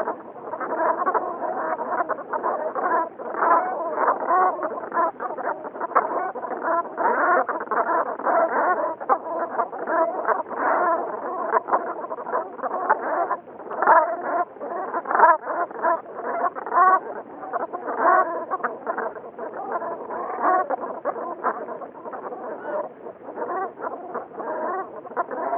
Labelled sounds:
Brant Goose (Branta bernicla)